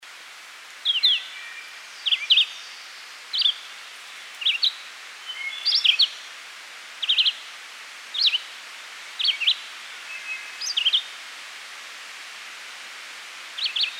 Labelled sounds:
Red-eyed Vireo (Vireo olivaceus)
- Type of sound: song
- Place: Theodore A Parker III Natural Area, Lancaster Co, PA, United States
- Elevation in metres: 160
- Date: 2012-05-08 13:05